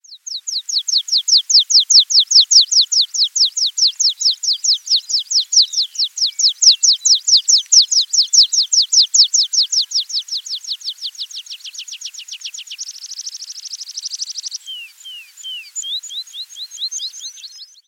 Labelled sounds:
Meadow Pipit (Anthus pratensis)
- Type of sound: song
- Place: Vega, Nordland, Norway
- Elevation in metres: 20
- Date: 2017-06-13 06:30